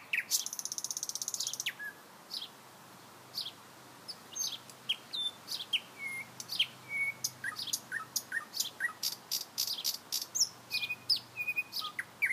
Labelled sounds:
Thrush Nightingale (Luscinia luscinia)
- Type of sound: song